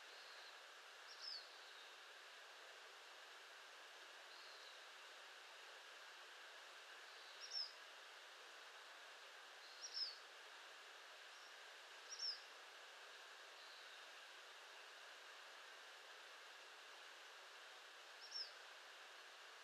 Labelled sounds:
Eared Quetzal (Euptilotis neoxenus)